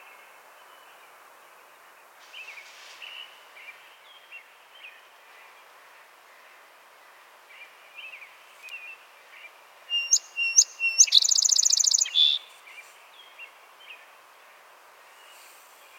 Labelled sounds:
Song Sparrow (Melospiza melodia)
- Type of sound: song